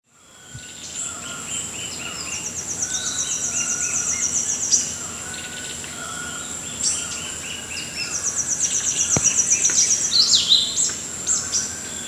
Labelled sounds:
Grey-mantled Wren (Odontorchilus branickii)
- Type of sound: song
- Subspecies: minor
- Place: Esmeraldas: 23 road km NNW Alto Tambo, 2 km N main road, Ecuador
- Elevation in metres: 250
- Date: 2002-02-15